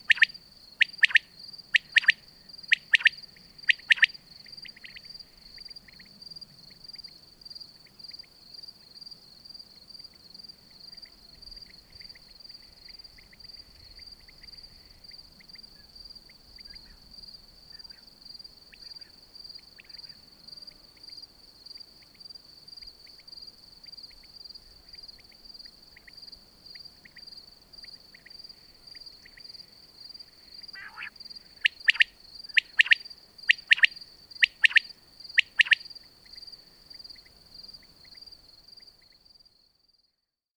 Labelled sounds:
Common Quail (Coturnix coturnix)
- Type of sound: song